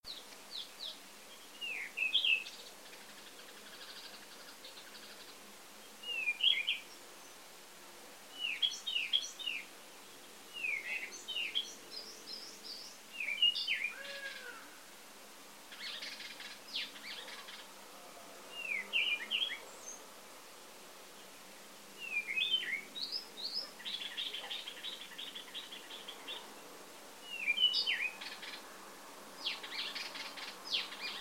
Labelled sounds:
Cape Robin-Chat (Cossypha caffra)
- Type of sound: song
- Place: Grahamstown, Western District, Eastern Cape, South Africa
- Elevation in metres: 480
- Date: 2015-07-28 18:00
- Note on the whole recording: Bird heard in a suburban garden in a dusk chorus after sunset from a small tree where it usually roosts